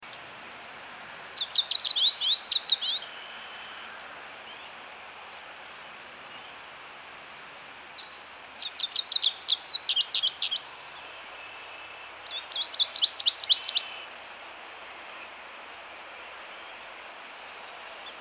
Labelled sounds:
American Goldfinch (Spinus tristis)
- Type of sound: song
- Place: Yampa River Botanic Park, Routt Co, Colorado, United States
- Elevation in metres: 2100
- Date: 2015-04-25 17:28